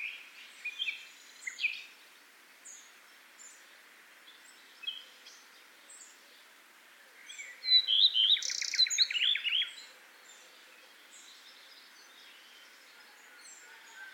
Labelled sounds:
Common Redstart (Phoenicurus phoenicurus)
- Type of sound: song